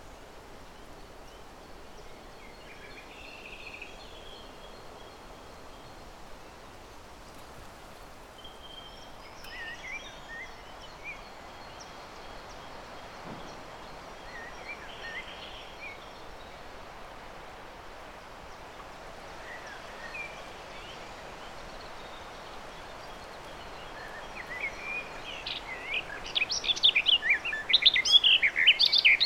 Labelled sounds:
Garden Warbler (Sylvia borin)
- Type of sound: song